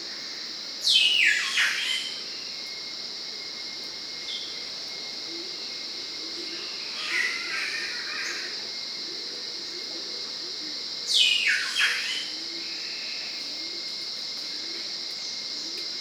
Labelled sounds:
Spotted Catbird (Ailuroedus maculosus)